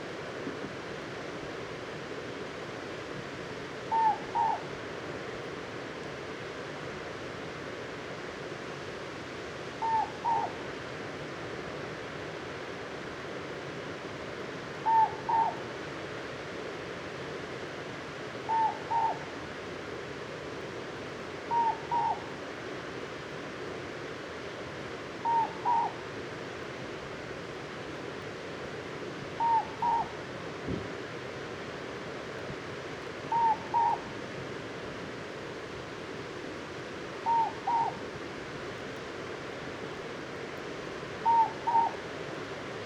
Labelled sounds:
Morepork (Ninox novaeseelandiae)
- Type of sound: song